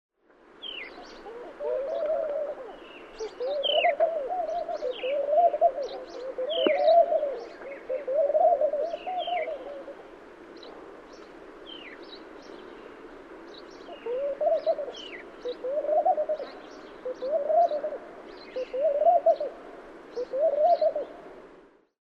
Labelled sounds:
Laughing Dove (Spilopelia senegalensis)
- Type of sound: song
- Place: Oman, Mudayy
- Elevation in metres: 550
- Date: 2023-01-24 10:00